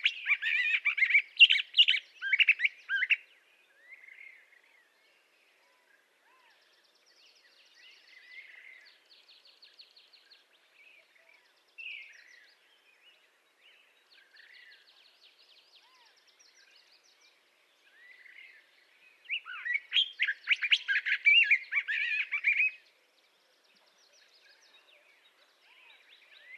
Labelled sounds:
Curve-billed Thrasher (Toxostoma curvirostre)
- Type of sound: song